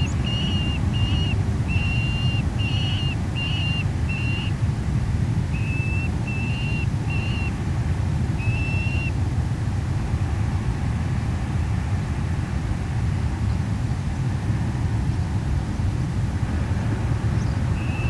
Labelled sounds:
Peregrine Falcon (Falco peregrinus)
- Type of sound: flight call